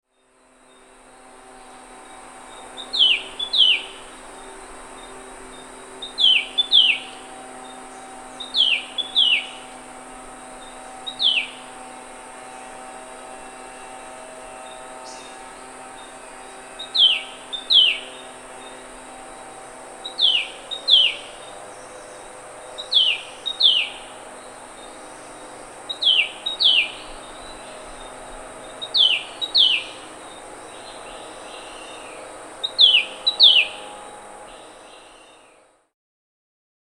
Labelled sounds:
Temminck's Babbler (Pellorneum pyrrogenys)
- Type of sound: song
- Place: Gunung Halimun National Park, Java, Indonesia
- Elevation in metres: 850